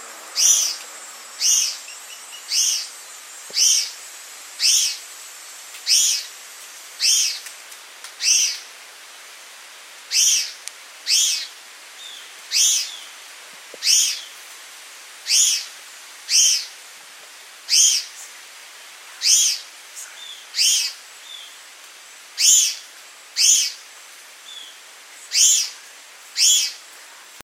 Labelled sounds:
Zimmer's Flatbill (Tolmomyias assimilis)
- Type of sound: call